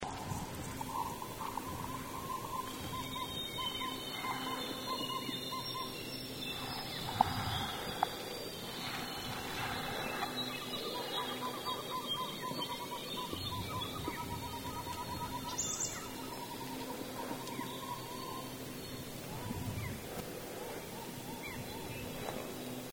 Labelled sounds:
Guatemalan Pygmy Owl (Glaucidium cobanense)
- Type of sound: song
- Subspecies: cobanense
- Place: Paraiso Azul, Guatemala
- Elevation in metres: 1700
- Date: 2011-01-30 05:00
- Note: Pine-oak forest